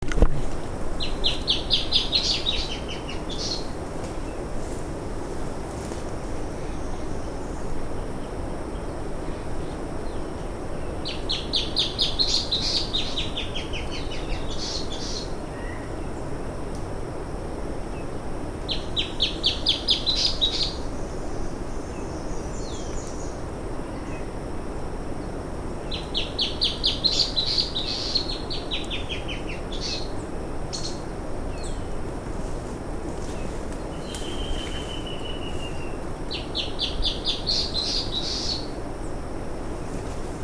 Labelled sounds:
East Andean Antbird (Drymophila caudata)
- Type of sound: song
- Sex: female, male
- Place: Vda/La Esperanza San Francisco, Putumayo, Colombia
- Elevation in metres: 1600
- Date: 2016-01-23 10:00
- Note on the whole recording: Originally uploaded as Streak-headed Antbird, but vocalization is a much better match for East Andean